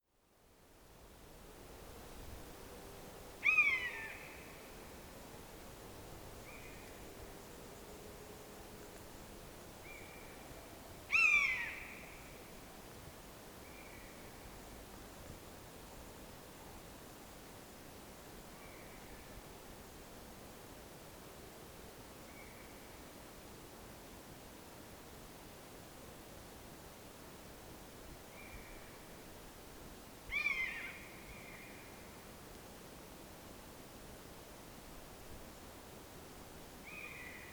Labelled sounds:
Common Buzzard (Buteo buteo)
- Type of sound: flight call
- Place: Naturpark Stromberg-Heuchelberg, Baden-Württemberg, Germany
- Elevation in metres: 420
- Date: 2016-12-27 13:15
- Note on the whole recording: Two Buzzards soaring low over mixed forest